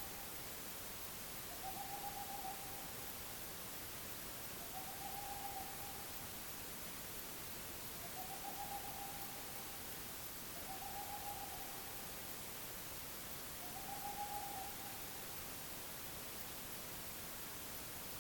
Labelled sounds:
Boreal Owl (Aegolius funereus)